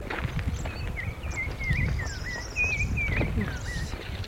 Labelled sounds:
Black-crowned Tchagra (Tchagra senegalus)
- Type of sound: song
- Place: Sidi Binzarne, Province de Chtouka Ait Baha, Souss Massa, Morocco
- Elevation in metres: 0
- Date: 2017-04-10 09:00